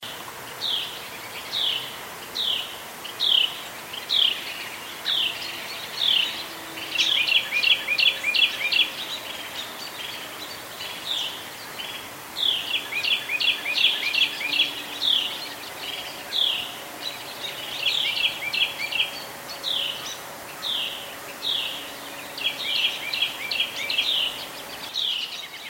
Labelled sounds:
Carolina Wren (Thryothorus ludovicianus)
- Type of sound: call, song
- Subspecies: ludovicianus
- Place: Yard, Croton, New York, United States
- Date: 2013-09-09 09:30